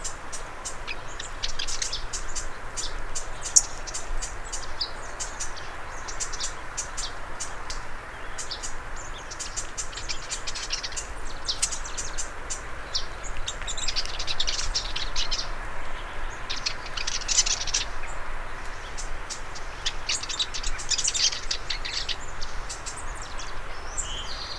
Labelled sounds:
Marsh Wren (Cistothorus palustris)